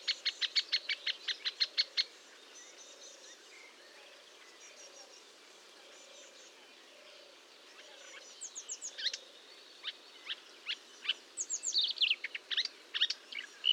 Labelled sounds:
Marsh Warbler (Acrocephalus palustris)
- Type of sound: song